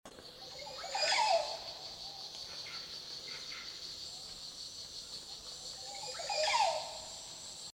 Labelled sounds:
Montezuma Oropendola (Psarocolius montezuma)
- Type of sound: song
- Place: La Selva Biological Station, Sarapiqui, Heredia, Costa Rica
- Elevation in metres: 60
- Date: 1988-04-01 11:35
- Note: All my CR recordings 1988 were made with a Sony TCM-3 tape recorder, before crumbling up these were digitally remastered in 2007